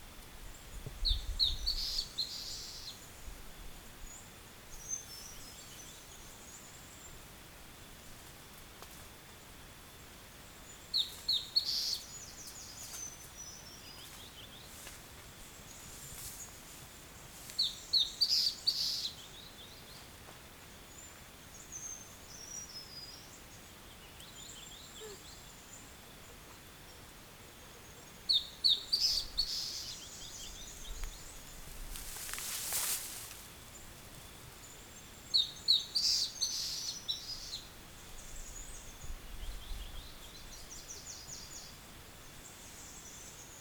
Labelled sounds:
Streak-headed Antbird (Drymophila striaticeps)
- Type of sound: song
- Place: San Sebastián de La Castellana, municipio El Retiro, departamento de Antioquia, Colombia
- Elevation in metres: 2800
- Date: 2014-05-25 07:20